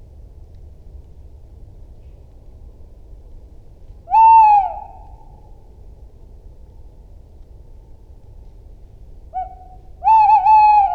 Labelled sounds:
Tawny Owl (Strix aluco)
- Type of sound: song